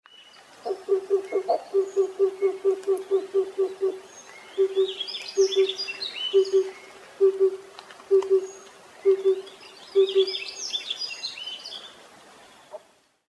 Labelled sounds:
Himalayan Cuckoo (Cuculus saturatus)
- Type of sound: song
- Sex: male
- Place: Ust-Bolsheretsky District, Kamchatka Krai, Russian Federation
- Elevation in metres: 200
- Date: 2019-06-28 06:30